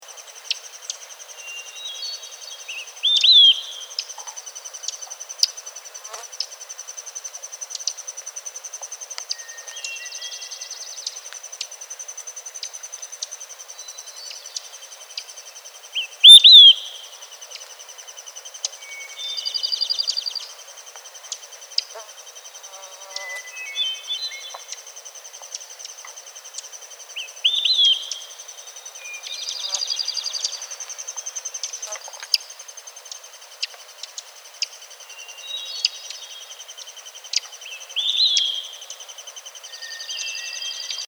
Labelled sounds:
Olive-sided Flycatcher (Contopus cooperi)
- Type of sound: song
- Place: West Brook Ecological Reserve, Newfoundland and Labrador, Canada
- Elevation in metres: 180
- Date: 2011-06-30 10:36
- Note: Adult singing from top of conifer on breeding grounds at West Brook Ecological Reserve, NL, Canada